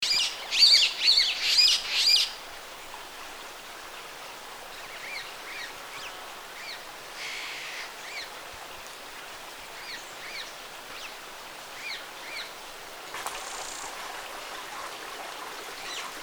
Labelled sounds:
Dwarf Jay (Cyanolyca nanus)
- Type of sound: call
- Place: Cerro San Felipe, Oaxaca, Mexico
- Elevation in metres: 2900
- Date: 2015-03-30 14:57